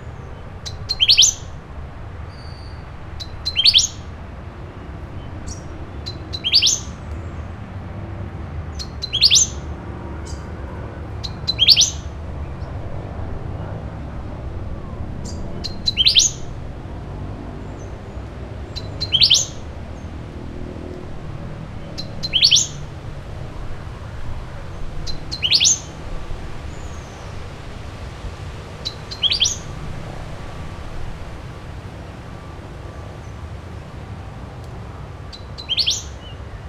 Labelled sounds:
Cabanis's Wren (Cantorchilus modestus)
- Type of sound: call